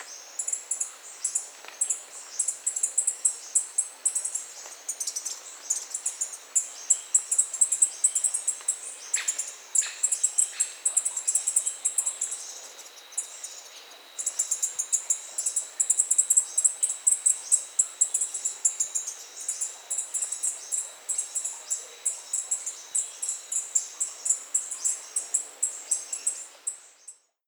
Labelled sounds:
Common Bush Tanager (Chlorospingus flavopectus)
- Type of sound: call
- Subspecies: ponsi
- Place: Sabana Rubia, Perijá, mpio. Manaure, depto. Cesar, Colombia
- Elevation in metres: 2900
- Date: 2018-12-09 17:00